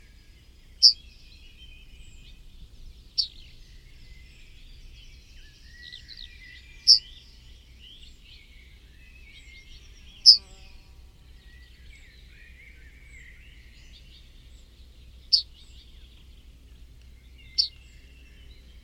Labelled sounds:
Yellowhammer (Emberiza citrinella)
- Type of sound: alarm call, call
- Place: Veckholms skjutfält, Uppland, Sweden
- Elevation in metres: 40
- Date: 2021-05-16 08:33
- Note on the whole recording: 00:00 call type 1 00:40 call type 2